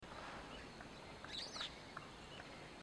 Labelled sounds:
White-bellied Cuckooshrike (Coracina papuensis)
- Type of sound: flight call
- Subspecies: robusta
- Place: Pambula Beach, New South Wales, Australia
- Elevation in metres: 10
- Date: 2014-01-19 15:00
- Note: A single bird calling briefly as it flies away across a wetland